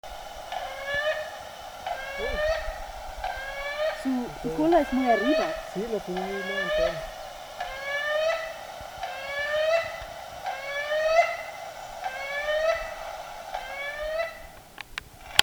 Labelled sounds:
Black-billed Mountain Toucan (Andigena nigrirostris)
- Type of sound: song
- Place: Parque Nacional Natural Chingaza, Cundinamarca, Colombia
- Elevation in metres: 3200
- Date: 2011-12-30 08:00